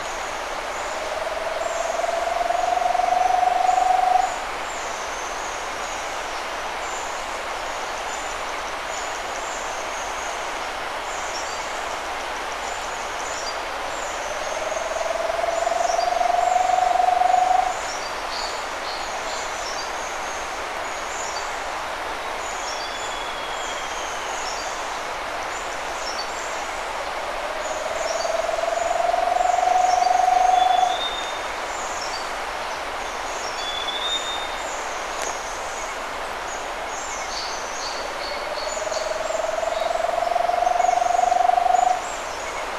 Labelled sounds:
Great Antpitta (Grallaria excelsa)
- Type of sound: song
- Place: El Morro - Aricagua road, Merida, Venezuela
- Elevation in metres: 1000
- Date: 2000-07-31 06:00
- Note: ID certainty 80%. (Archiv. tape 114 side A track 39 seq. A)